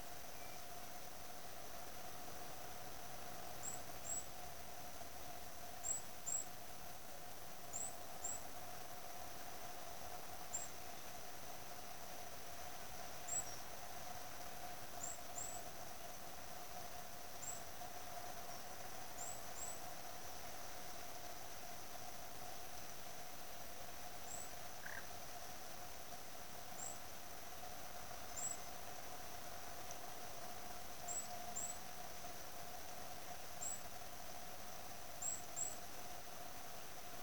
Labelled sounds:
Goldcrest (Regulus regulus)
- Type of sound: call
- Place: Tacumshin Lake (East End), County Wexford, Ireland
- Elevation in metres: 0
- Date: 2023-09-22 18:30